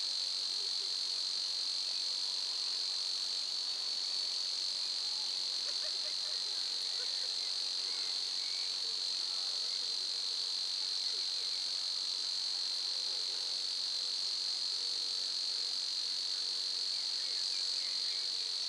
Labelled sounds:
Savi's Warbler (Locustella luscinioides)